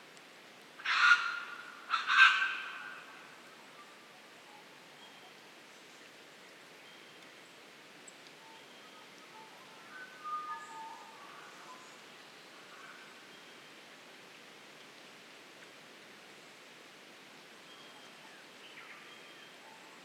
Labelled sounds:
Red Wattlebird (Anthochaera carunculata)
- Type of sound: call